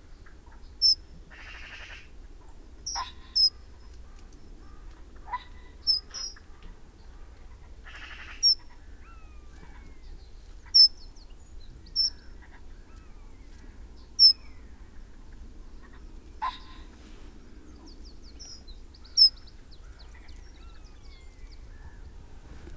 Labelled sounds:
Dunnock (Prunella modularis)
- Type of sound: call